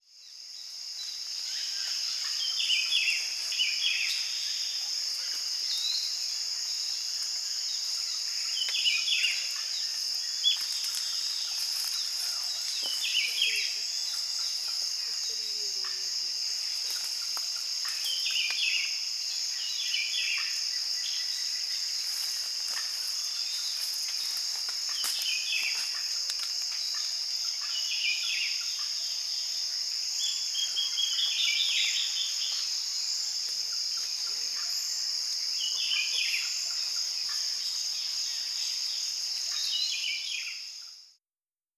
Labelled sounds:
Rufous-browed Peppershrike (Cyclarhis gujanensis)
- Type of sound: song
- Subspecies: gujanensis
- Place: Kabalebo, Kabalebo, Sipaliwini, Suriname
- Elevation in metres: 100
- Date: 2023-02-26 10:00